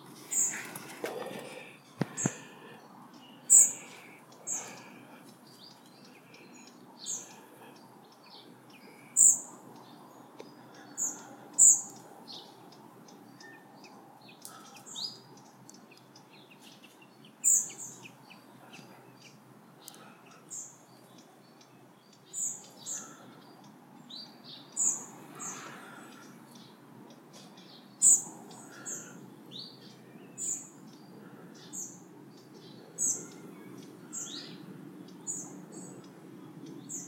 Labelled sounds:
Spotted Flycatcher (Muscicapa striata)
- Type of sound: call